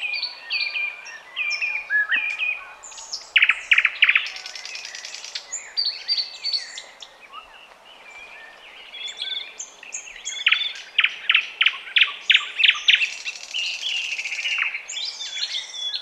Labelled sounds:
Thrush Nightingale (Luscinia luscinia)
- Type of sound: song